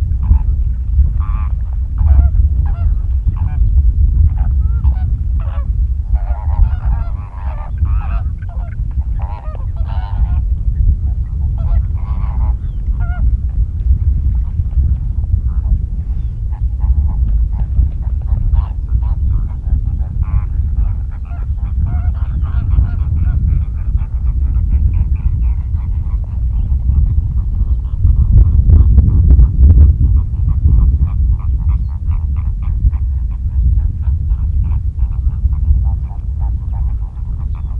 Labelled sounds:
Greater Flamingo (Phoenicopterus roseus)
- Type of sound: call